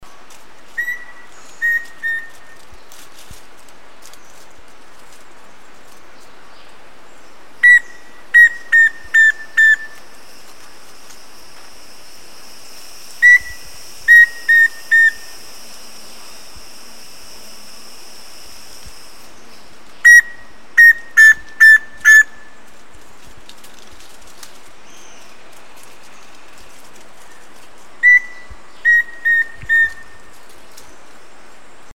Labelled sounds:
Black-faced Antthrush (Formicarius analis)
- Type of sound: song
- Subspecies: griseoventris
- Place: am Venezuela Rio Piche, Perija, Zulia, Venezuela
- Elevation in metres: 350